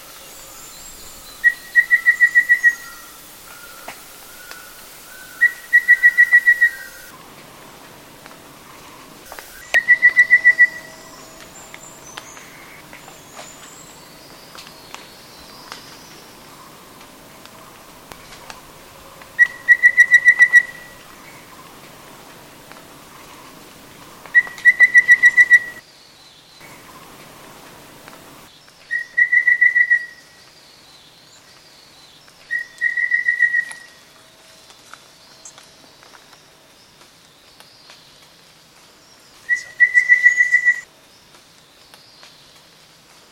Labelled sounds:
Rufous-fronted Babbler (Cyanoderma rufifrons)
- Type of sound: song